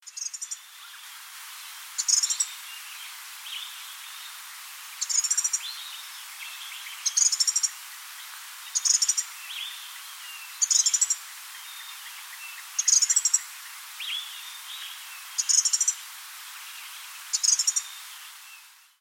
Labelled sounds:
African Dusky Flycatcher (Muscicapa adusta)
- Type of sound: call
- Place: Bathurst, Eastern Cape, South Africa
- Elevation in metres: 240
- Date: 2016-06-25 08:50